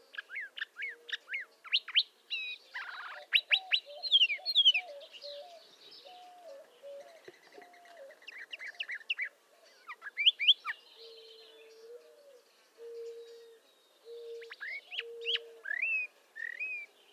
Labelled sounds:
Curve-billed Thrasher (Toxostoma curvirostre)